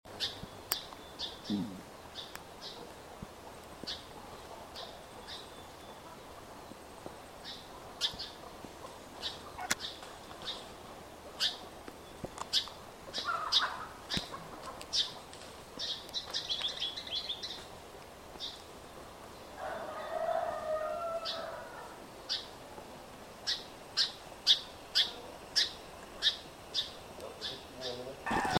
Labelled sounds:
Vanikoro Flycatcher (Myiagra vanikorensis)
- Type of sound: alarm call, flight call
- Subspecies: rufiventris
- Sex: female, male
- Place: Bobby's Farm, Nabogiono, Waiyevo, Taveuni, Fiji
- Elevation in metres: 30
- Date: 2013-09-17 15:30
- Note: Several birds chasing and interacting, both sexes involved